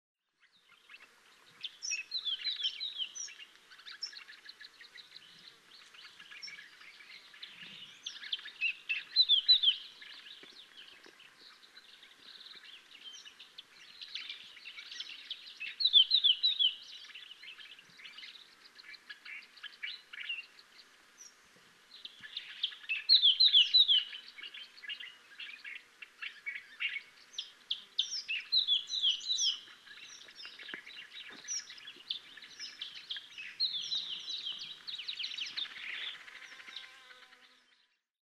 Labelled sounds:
Chestnut-vented Warbler (Curruca subcoerulea)
- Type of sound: song
- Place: Skitterykloof, South Africa
- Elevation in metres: 550
- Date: 2017-09-18 12:00